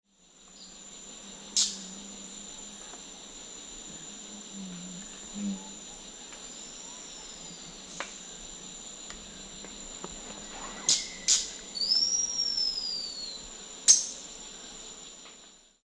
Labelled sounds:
Red-capped Manakin (Ceratopipra mentalis)
- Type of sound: call, song
- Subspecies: minor
- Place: Esmeraldas: Trinidad, Rio Cayapas, Ecuador
- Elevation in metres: 40